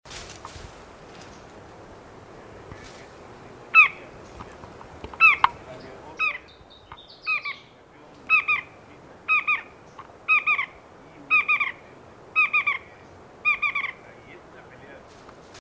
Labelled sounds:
Unicolored Tapaculo (Scytalopus unicolor)
- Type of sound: song
- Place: Bosque Cachil, Peru
- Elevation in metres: 2500
- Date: 2010-07-23 07:48
- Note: counting song in response to playback